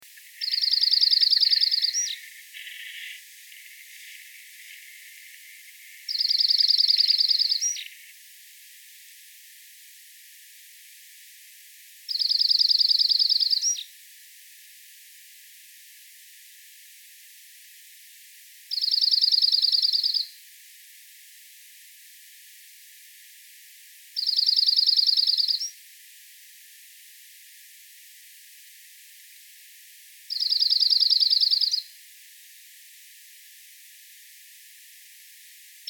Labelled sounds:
Dark-eyed Junco (Junco hyemalis)
- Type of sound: song
- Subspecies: caniceps
- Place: Jackson County, Colorado, United States
- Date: 2007-06-25 10:45
- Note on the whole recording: most of the strophes in this cut have a couple of unusual ending notes